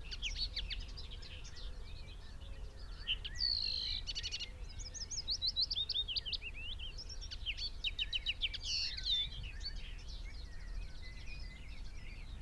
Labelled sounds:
Willow Warbler (Phylloscopus trochilus)
- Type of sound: song